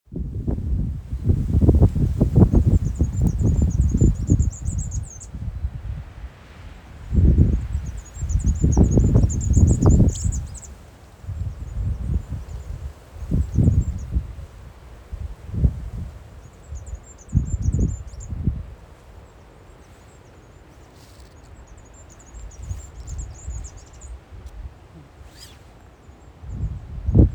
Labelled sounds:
Goldcrest (Regulus regulus)
- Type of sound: alarm call, song
- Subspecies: sanctaemariae
- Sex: male
- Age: adult
- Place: Santo Espírito, Vila do Porto, Azores, Portugal
- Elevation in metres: 160
- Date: 2023-02-26 14:30